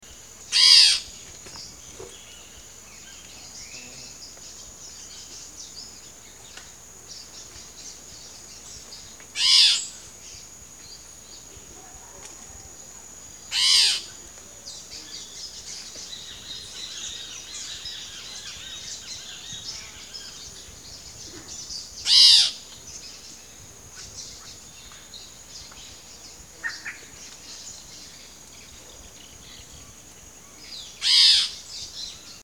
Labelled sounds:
Chestnut-backed Antbird (Poliocrania exsul)
- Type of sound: call
- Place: Carara NP, Puntarenas Prov., Costa Rica
- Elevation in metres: 10
- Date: 1993-11-29